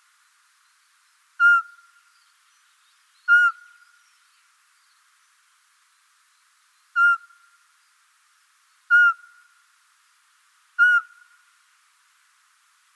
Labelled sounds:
Eurasian Pygmy Owl (Glaucidium passerinum)
- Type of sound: song